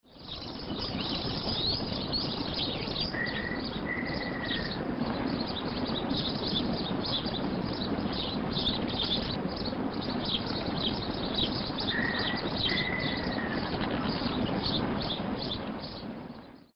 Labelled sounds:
Small-billed Tinamou (Crypturellus parvirostris)
- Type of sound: song, short song
- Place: Brazil Paiva Lake, Mariana MG, Brazil
- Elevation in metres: 730
- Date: 2008-01-19 8:50